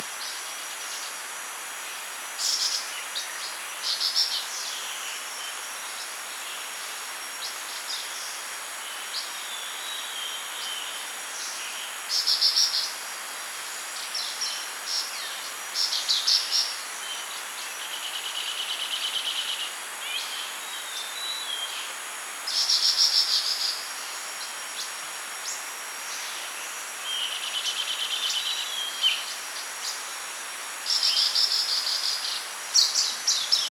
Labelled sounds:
Brown Fulvetta (Alcippe brunneicauda)
- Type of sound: call
- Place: Jerantut District (near Kuala Tahan), Pahang, Malaysia
- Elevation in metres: 120
- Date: 2023-08-27 10:30